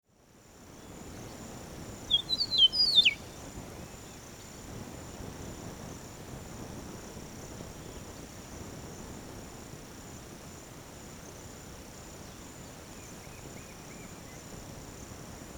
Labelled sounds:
Eastern Meadowlark (Sturnella magna)
- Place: Iracoubo, savane Trou Poissons, French Guiana
- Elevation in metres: 5
- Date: 2011-03-23
- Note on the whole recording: a rare and endangered passerine in French Guiana